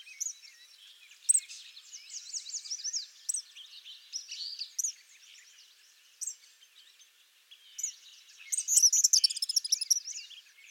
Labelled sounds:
Eastern Kingbird (Tyrannus tyrannus)